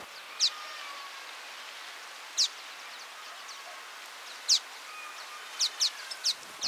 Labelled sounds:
Common Waxbill (Estrilda astrild)
- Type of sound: call
- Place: Rui Vaz, São Domingos, Cape Verde
- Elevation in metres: 800
- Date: 2022-03-06 09:00